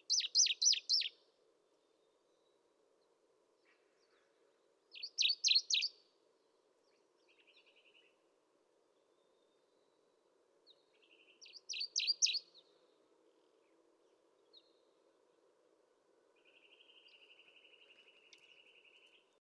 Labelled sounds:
Dusky Warbler (Phylloscopus fuscatus)
- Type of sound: song